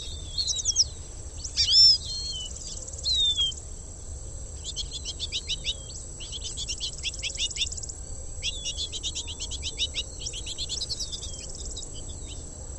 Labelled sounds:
Lesser Goldfinch (Spinus psaltria)
- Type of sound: call
- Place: Presa de los carros, Chietla, Puebla, Mexico
- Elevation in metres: 1100
- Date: 2016-07-14 09:30